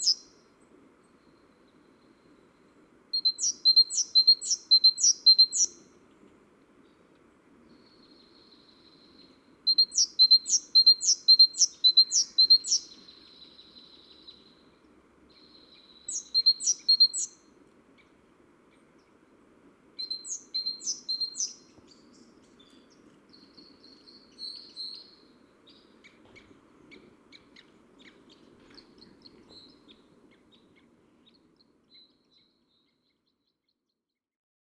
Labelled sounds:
Great Tit (Parus major)
- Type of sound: song